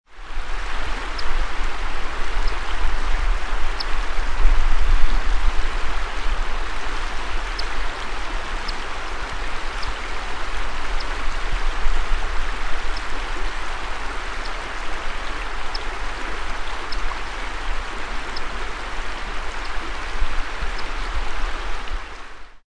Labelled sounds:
Ladder-tailed Nightjar (Hydropsalis climacocerca)
- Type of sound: song?
- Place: Pantiacolla Lodge, Manu, Madre de Dios, Peru
- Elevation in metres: 450
- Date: 2010-08-04 18:10
- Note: Male. River noise